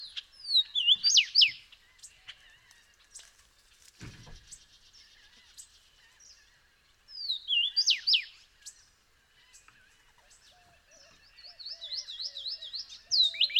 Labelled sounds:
Happy Wren (Pheugopedius felix)
- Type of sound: song
- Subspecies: sonorae
- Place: Paredones, Ahome, Sinaloa, Mexico
- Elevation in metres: 0
- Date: 2020-07-01 08:30
- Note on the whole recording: wildtronics mono. amplified tascam Dr05